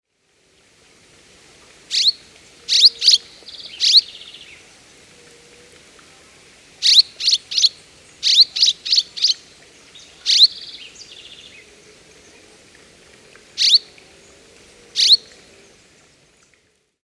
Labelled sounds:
Southern Rough-winged Swallow (Stelgidopteryx ruficollis)
- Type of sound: subsong
- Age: adult
- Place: Queimados, Rio de Janeiro, Brazil
- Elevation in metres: 60
- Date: 2020-08-18 10:26
- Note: Casal prox. ao ninho